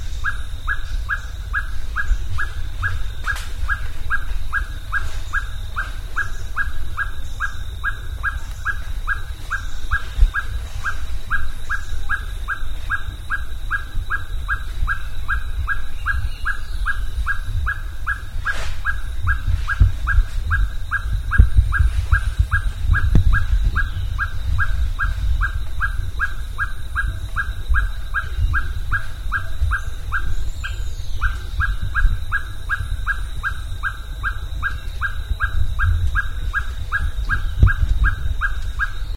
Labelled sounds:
Blackish Tapaculo (Scytalopus latrans)
- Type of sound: song